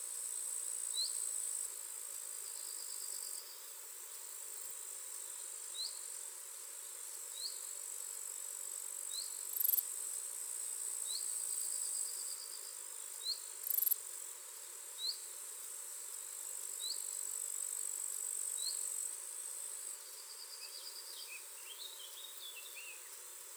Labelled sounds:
Common Chiffchaff (Phylloscopus collybita)